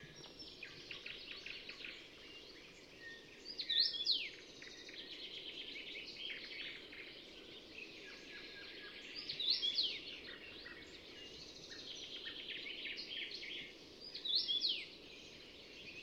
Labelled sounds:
Common Rosefinch (Carpodacus erythrinus)
- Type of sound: song
- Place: Sandemar, Sweden
- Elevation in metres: 15
- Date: 2012-05-22
- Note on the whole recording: Newly returned to breeding site, one of two birds present